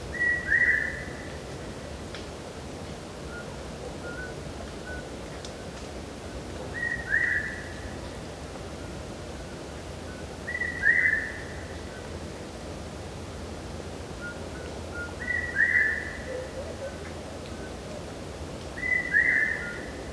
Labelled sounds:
Large Hawk-Cuckoo (Hierococcyx sparverioides)
- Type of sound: song